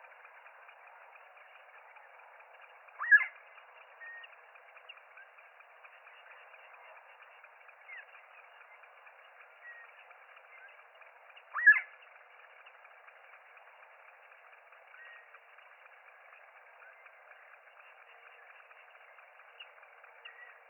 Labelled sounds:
Elegant Quail (Callipepla douglasii)
- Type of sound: song